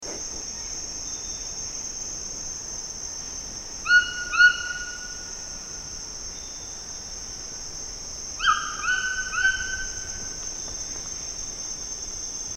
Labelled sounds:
White-throated Toucan (Ramphastos tucanus)
- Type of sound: song
- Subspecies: cuvieri
- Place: Machadinho d'Oeste, Rondônia, Brazil
- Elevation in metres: 90
- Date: 2014-02-09 08:30